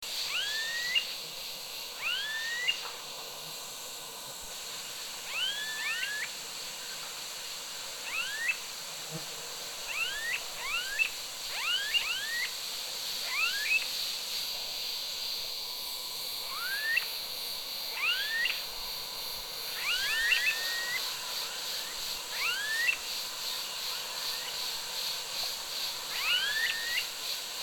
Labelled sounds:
Smooth-billed Ani (Crotophaga ani)
- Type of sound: alarm call
- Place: Três Lagoas, Mato Grosso do Sul, Brazil
- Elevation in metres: 320
- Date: 2016-10-22 07:00
- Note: FCF1939 - Fonoteca Casa da Floresta